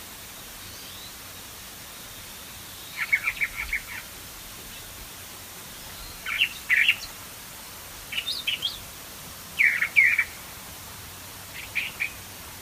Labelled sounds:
Brown Thrasher (Toxostoma rufum)
- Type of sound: song